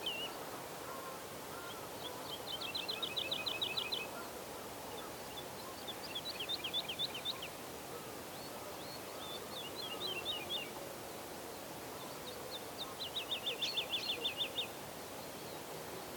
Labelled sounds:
Woodlark (Lullula arborea)
- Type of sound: song